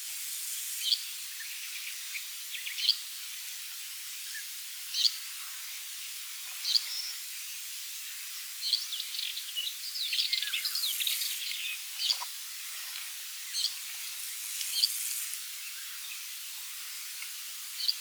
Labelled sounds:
Corn Bunting (Emberiza calandra)
- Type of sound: alarm call, call
- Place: Montaud, Hérault, Occitanie, France
- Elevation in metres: 120
- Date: 2017-05-27 09:00